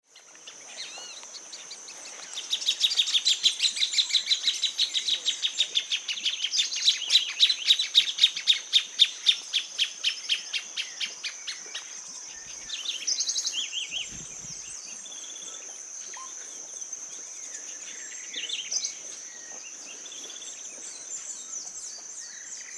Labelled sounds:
Plain Thornbird (Phacellodomus inornatus)
- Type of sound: song
- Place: San Pedro Jagua, Cundinamarca, Colombia
- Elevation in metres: 1300
- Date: 2023-12-13 14:00